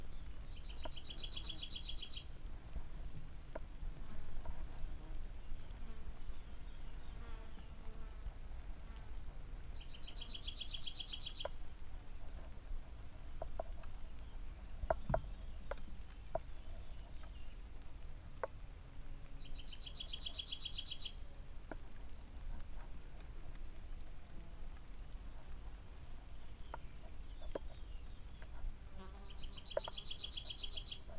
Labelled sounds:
Cirl Bunting (Emberiza cirlus)
- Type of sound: song
- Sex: male
- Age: adult
- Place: Hills above Mattinata, Italy
- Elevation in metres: 600
- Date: 2021-07-25 08:30